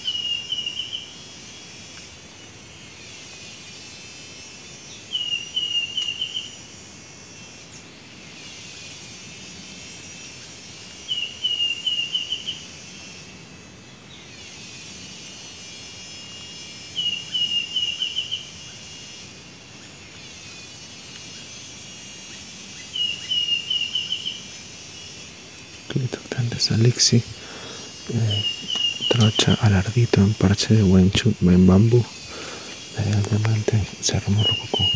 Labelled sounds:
Recurve-billed Bushbird (Clytoctantes alixii)
- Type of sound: song